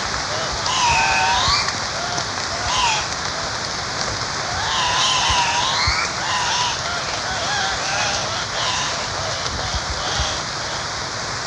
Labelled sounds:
Andean Cock-of-the-rock (Rupicola peruvianus)
- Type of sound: song